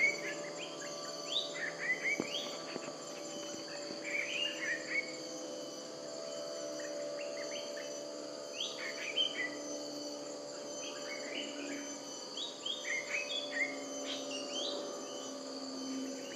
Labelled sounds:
Crow-billed Drongo (Dicrurus annectens)